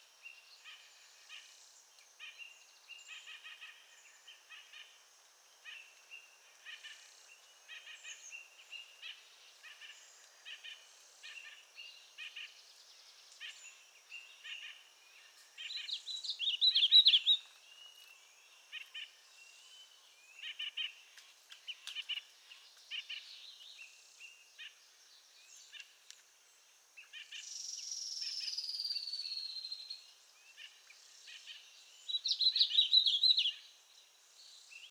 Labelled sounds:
Painted Whitestart (Myioborus pictus)
- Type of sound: song